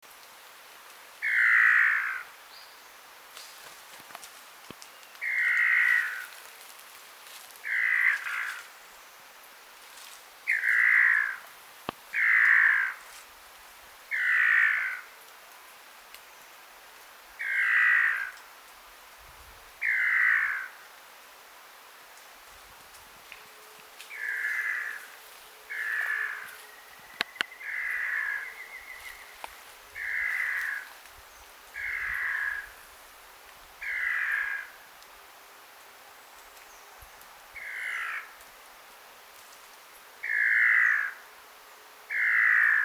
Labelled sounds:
Giant Antshrike (Batara cinerea)
- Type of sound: call
- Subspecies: argentina
- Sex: male
- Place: Ledesma, Jujuy, Argentina
- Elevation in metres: 650
- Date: 2017-09-24 09:30
- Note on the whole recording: Male calling from 10 meters away about 5 meters up in tree. Then moved about 3 meters away, back to original place, and finally flew away after calling stopped. No other Antshrikes seen while male was calling